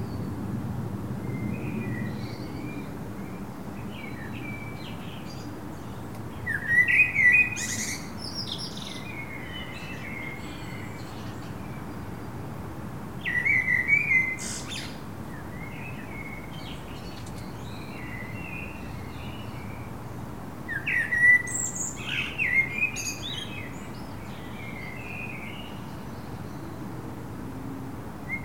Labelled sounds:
Common Blackbird (Turdus merula)
- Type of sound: song